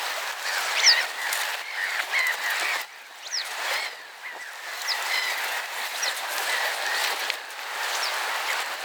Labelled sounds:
Western Yellow Wagtail (Motacilla flava)
- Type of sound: flight call
- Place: Rheindelta: Neuer Rhein Mündung, Lagune, Hard, Vorarlberg, Austria
- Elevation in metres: 400
- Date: 2021-04-08 08:50